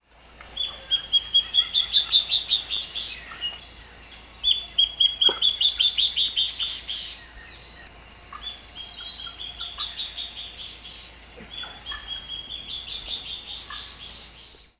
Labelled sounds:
Guianan Warbling Antbird (Hypocnemis cantator)
- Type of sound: song
- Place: Kabalebo, Kabalebo, Sipaliwini, Suriname
- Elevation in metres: 100
- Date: 2023-02-26 11:00